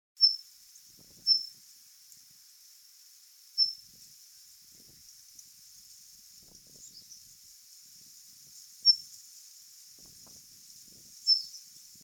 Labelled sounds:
Daurian Redstart (Phoenicurus auroreus)
- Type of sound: call
- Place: Baiwangshan, Haidian, Beijing, China
- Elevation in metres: 150
- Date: 2022-04-02 10:00